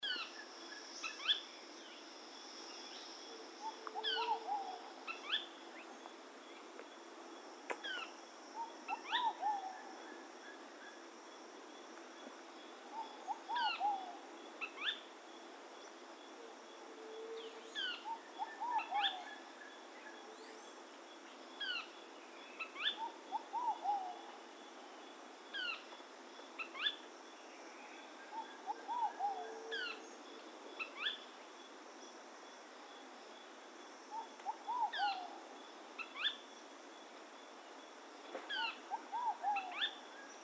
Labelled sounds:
Plain-crowned Spinetail (Synallaxis gujanensis)
- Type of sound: song
- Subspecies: canipileus
- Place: Curva Alegre, Puno, Peru
- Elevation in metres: 1100
- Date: 2007-06-11 09:00
- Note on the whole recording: Natural song from a pair in shade coffee plantation